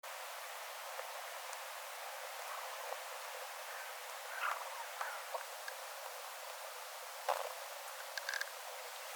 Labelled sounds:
Black-bellied Sandgrouse (Pterocles orientalis)